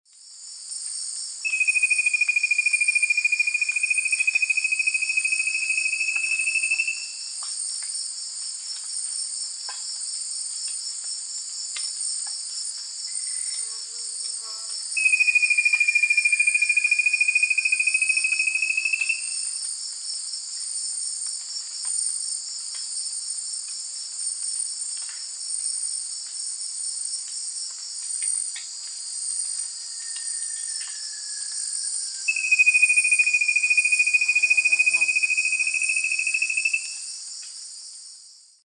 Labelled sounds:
Rufous-capped Antthrush (Formicarius colma)
- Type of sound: song
- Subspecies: nigrifrons
- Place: Orellana: Right (s) bank Río Napo opposite 'La Selva Lodge' and 'Sacha Lodge', Ecuador
- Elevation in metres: 235